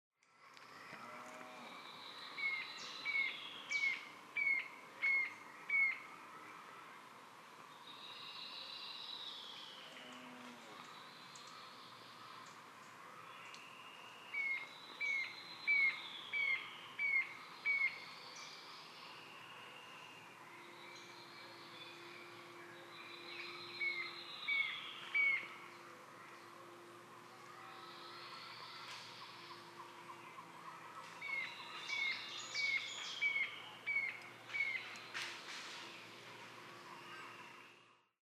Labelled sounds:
Sclater's Antwren (Myrmotherula sclateri)
- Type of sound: song
- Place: Sinop, Mato Grosso, Brazil
- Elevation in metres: 360
- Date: 2016-08-01 07:30